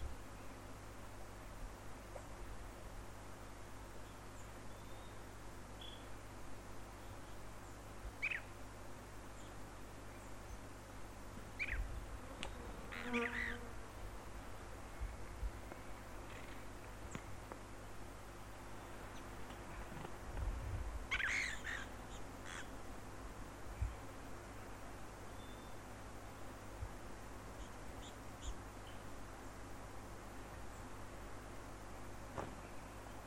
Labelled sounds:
Swainson's Flycatcher (Myiarchus swainsoni)
- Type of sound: call